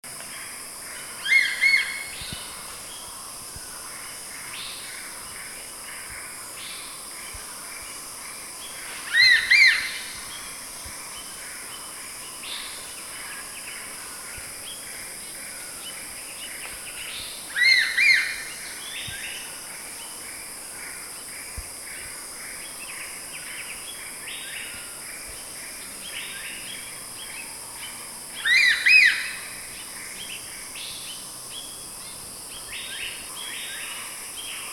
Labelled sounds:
Tickell's Brown Hornbill (Anorrhinus tickelli)
- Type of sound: call
- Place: Kaeng Krachan National Park, KM 26-29, Phetchaburi, Thailand
- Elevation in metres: 850
- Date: 2014-03-13 08:45